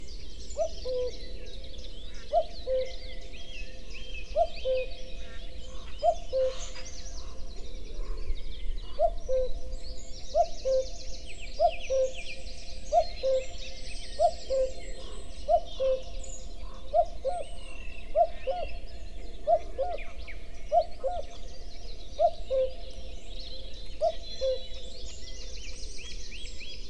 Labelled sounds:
Common Cuckoo (Cuculus canorus)
- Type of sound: call, song
- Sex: male
- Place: Bishops Wood, near Chipnall, Shropshire/Staffordshire, England, United Kingdom
- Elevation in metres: 140
- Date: 2020-05-13 05:30
- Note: Variation of male song